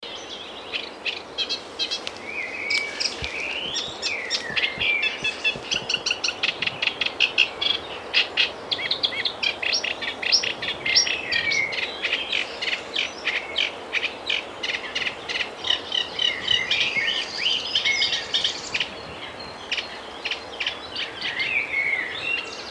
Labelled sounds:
Eurasian Reed Warbler (Acrocephalus scirpaceus)
- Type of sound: song
- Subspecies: scirpaceus
- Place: Vogelplas Starrevaart, Leidschendam, ZH, Netherlands
- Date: 2010-05-18 20:12